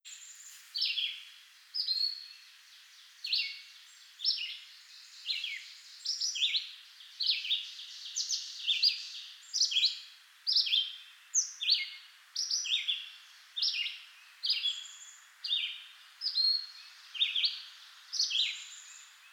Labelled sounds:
Red-eyed Vireo (Vireo olivaceus)
- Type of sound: imitation
- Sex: male
- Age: adult
- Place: Quabbin Gate 40, Worcester County, Massachusetts, United States
- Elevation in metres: 180
- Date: 2021-05-28 07:30
- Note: Red-eyed Vireo incorporating per-wee note from Eastern Wood Peewee. Another bird doing same imitation heard three miles away